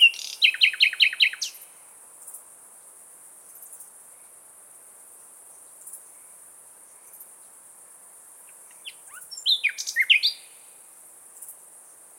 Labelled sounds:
Common Nightingale (Luscinia megarhynchos)
- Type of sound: song